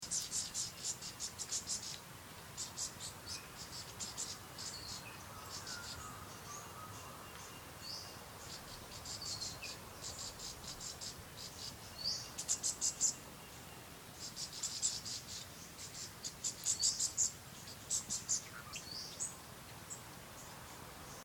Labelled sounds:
Brown Thornbill (Acanthiza pusilla)
- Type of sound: call
- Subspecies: pusilla
- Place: Australia Cambewarra Range NP--Black Ash, Australia
- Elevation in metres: 520
- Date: 2011-12-22 08:13